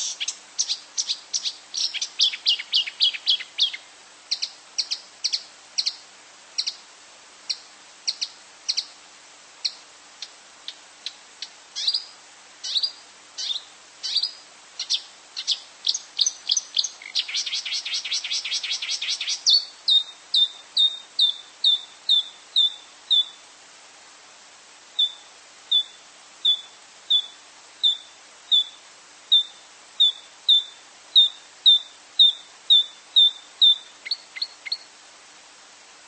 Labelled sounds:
Marsh Warbler (Acrocephalus palustris)
- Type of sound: song